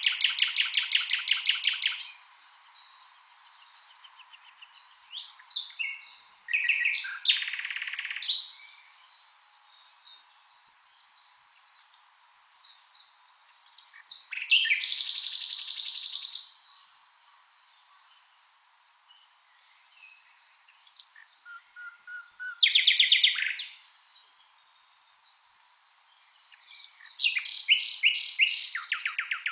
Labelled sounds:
Common Nightingale (Luscinia megarhynchos)
- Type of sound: song